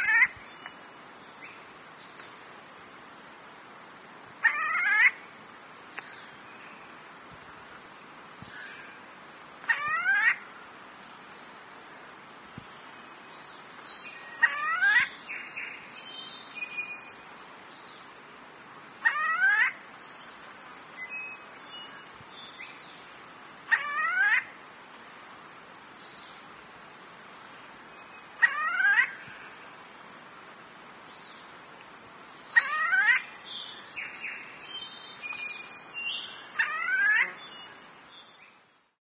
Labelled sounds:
Ruddy Foliage-gleaner (Clibanornis rubiginosus)
- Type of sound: song